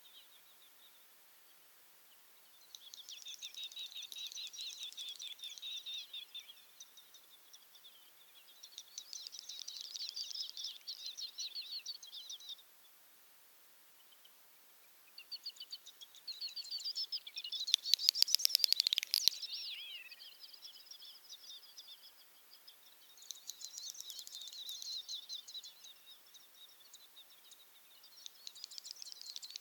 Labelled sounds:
Great Snipe (Gallinago media)
- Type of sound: song